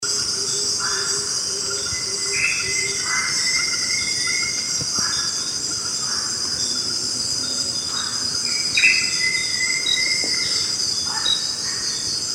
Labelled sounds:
Fulvous Antshrike (Frederickena fulva)
- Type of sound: song
- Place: Sucumbíos: 'La Selva Jungle Lodge', n bank Río Napo, Ecuador
- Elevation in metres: 230
- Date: 1992-01-22 18:15